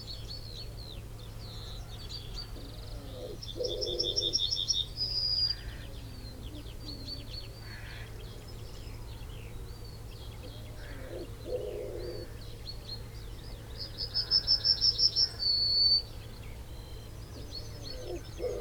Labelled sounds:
Common Wood Pigeon (Columba palumbus)